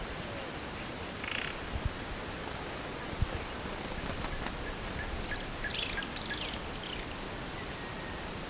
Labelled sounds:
Amazonian Black Tyrant (Knipolegus poecilocercus)
- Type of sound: call
- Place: Inírida, Inírida, Guainía, Colombia
- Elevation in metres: 90
- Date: 2018-12-26 08:00
- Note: Identity 90%. A female seen from where this recording was coming from, but never saw the bird calling